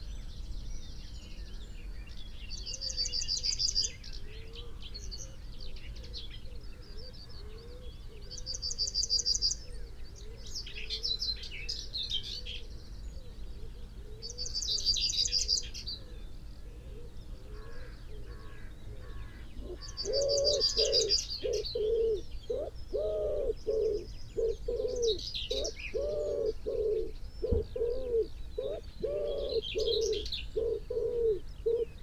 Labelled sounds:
Common Whitethroat (Curruca communis)
- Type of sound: song